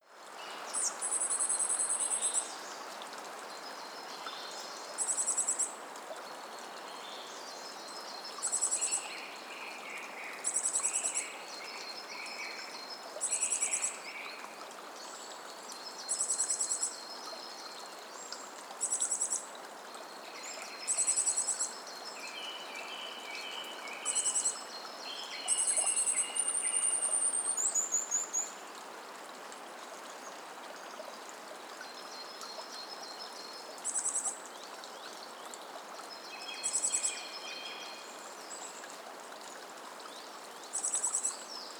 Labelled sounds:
Coal Tit (Periparus ater)
- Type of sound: alarm call
- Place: Sainte-Colombe-sur-Guette, Aude, Occitanie, France
- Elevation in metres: 1200
- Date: 2021-02-27 17:25